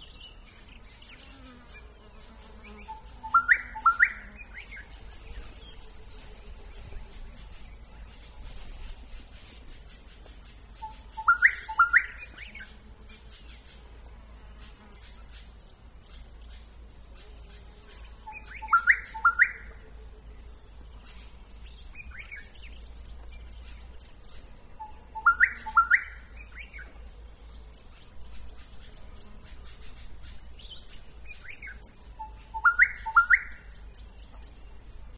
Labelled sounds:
Gorgeous Bushshrike (Telophorus viridis)
- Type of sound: call